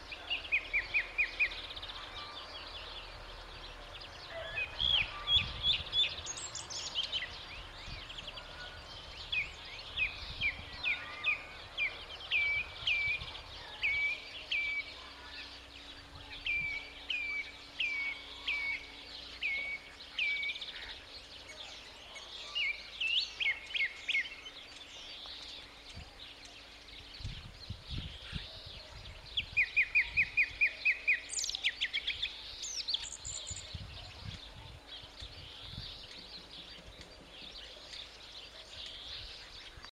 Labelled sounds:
Song Thrush (Turdus philomelos)
- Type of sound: song